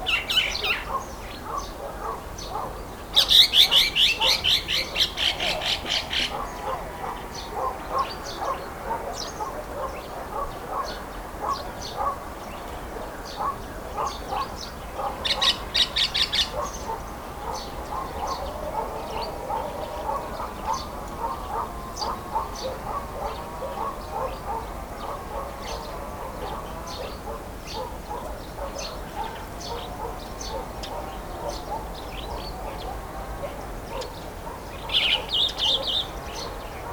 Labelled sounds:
Daurian Starling (Agropsar sturninus)